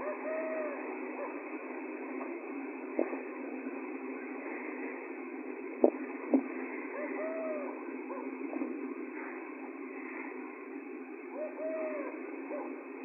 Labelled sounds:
Eurasian Collared Dove (Streptopelia decaocto)